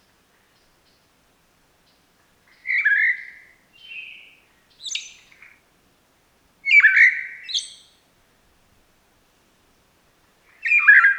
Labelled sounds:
Amami Thrush (Zoothera major)
- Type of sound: song